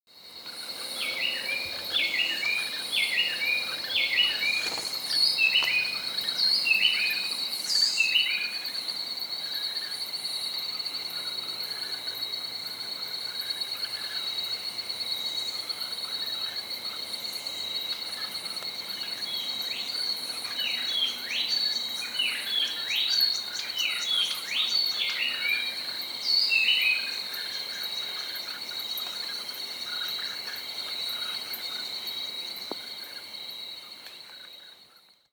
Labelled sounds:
Grey-breasted Wood Wren (Henicorhina leucophrys)
- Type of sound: song
- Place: Antioquia, Municipio de Yarumal, Vereda Corcovado, carretera entre el Alto de Ventanas y el Cedro, Finca Villa Nueva., Colombia
- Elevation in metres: 2100
- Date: 2013-05-23 17:52
- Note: En borde de bosque.Reference:OHMYA _0494A